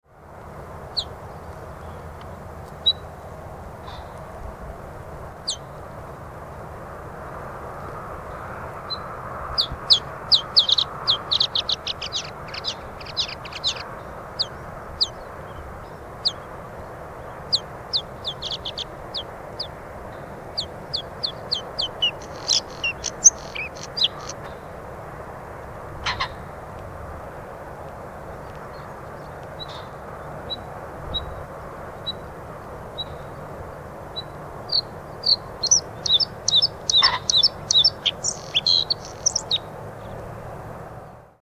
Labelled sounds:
Bluethroat (Luscinia svecica)
- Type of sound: song
- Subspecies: cyanecula
- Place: Kirschgartshausen, Mannheim, Germany
- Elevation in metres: 97
- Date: 2010-03-29 20:45
- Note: somewhat supressed song, plastic song?